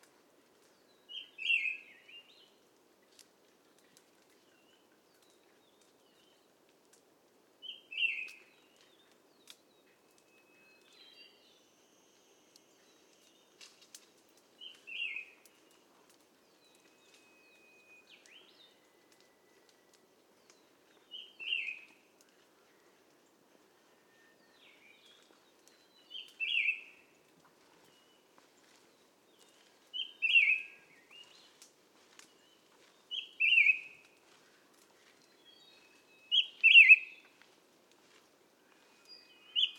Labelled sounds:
White-whiskered Laughingthrush (Trochalopteron morrisonianum)
- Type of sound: song
- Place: Nanheng, Taiwan
- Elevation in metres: 1400
- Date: 2020-05-14 06:00